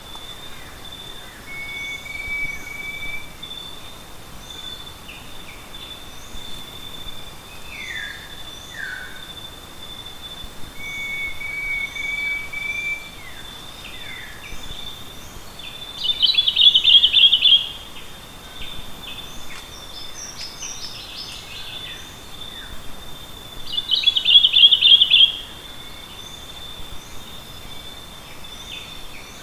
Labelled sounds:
Slaty Robin (Peneothello cyanus)
- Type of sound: call
- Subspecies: cyanus
- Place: Manyimbou, Arfak, Papua Barat, Indonesia
- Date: 1997-10-18 05:30